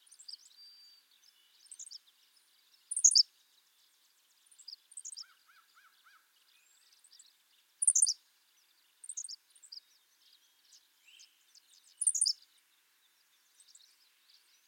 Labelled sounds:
Henslow's Sparrow (Centronyx henslowii)
- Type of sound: song